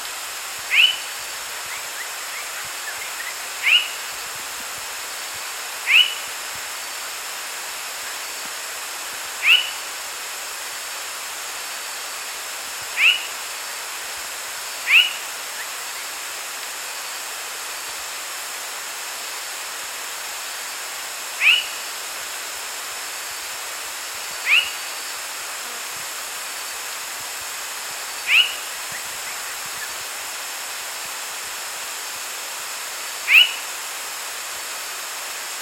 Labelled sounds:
Yellow-browed Bulbul (Acritillas indica)
- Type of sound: call
- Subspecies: guglielmi
- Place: Sinharaja Rain forest, Waddagala, Kalawana (near Weddagala), Ratnapura, Sabaragamuwa Province, Sri Lanka
- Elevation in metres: 340
- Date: 2007-03-03 11:30
- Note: Two birds in bushes in secondary growth along access road to Sinharaja reserve